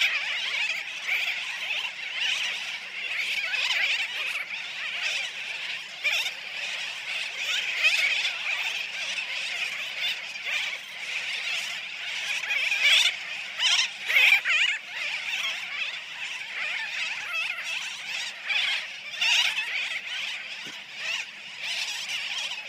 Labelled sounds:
Sooty Tern (Onychoprion fuscatus)
- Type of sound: call